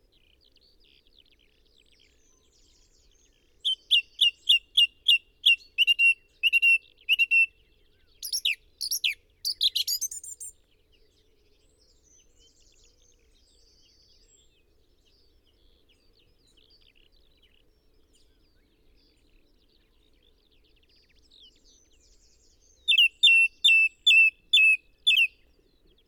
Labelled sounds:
Song Thrush (Turdus philomelos)
- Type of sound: song